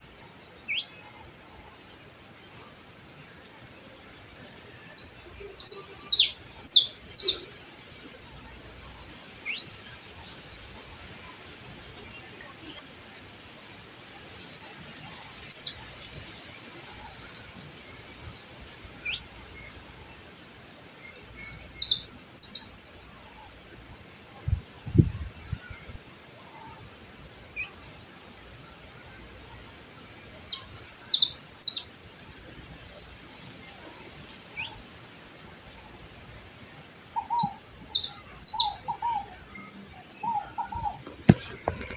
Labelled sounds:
Saffron Finch (Sicalis flaveola)
- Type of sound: aberrant, song
- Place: Las Malvinas, Falcón, Venezuela
- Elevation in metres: 10
- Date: 2021-09-07 08:30